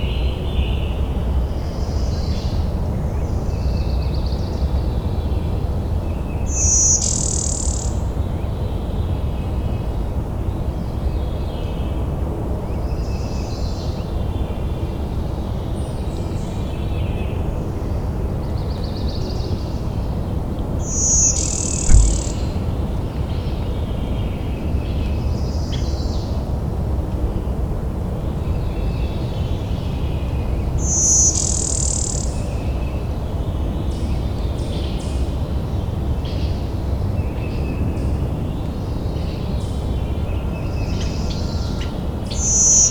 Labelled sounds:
Blue-winged Warbler (Vermivora cyanoptera)
- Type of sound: song